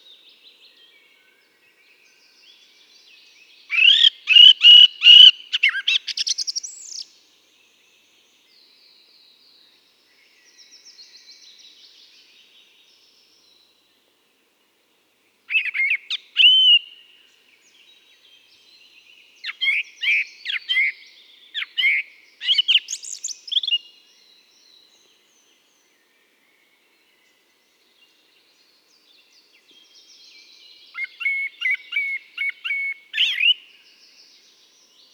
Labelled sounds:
Song Thrush (Turdus philomelos)
- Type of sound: song